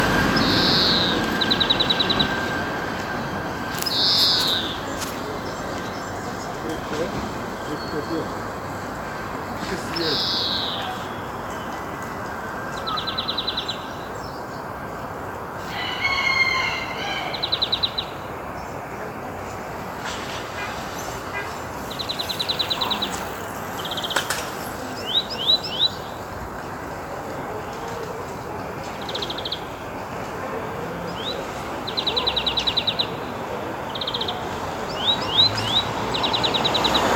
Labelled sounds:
European Greenfinch (Chloris chloris)
- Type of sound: song
- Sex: male
- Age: adult
- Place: Arrondissement Antwerpen (near Antwerpen), Antwerpen, Vlaams Gewest, Belgium
- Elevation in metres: 0
- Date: 2019-06-05